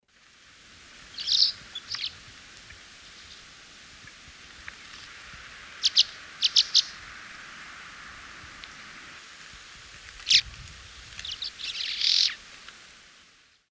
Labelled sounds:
Brown-bellied Swallow (Orochelidon murina)
- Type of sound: call, song
- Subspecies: murina
- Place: Cotopaxi: Laguna de Limpiopungo, Ecuador
- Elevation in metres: 3850
- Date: 1999-05-10